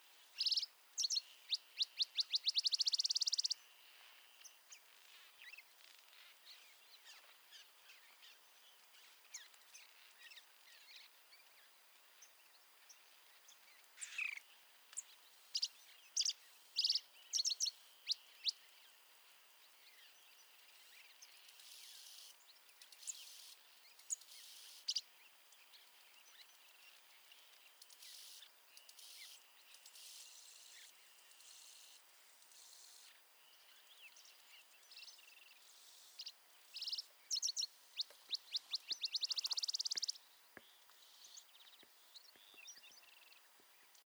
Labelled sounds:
Botteri's Sparrow (Peucaea botterii)